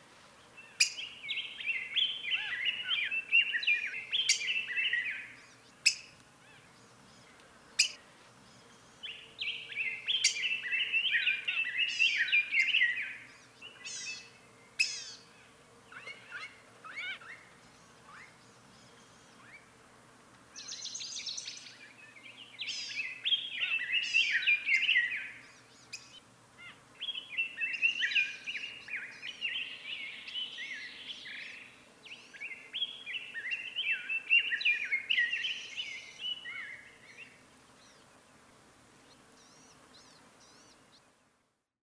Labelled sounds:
Black-headed Grosbeak (Pheucticus melanocephalus)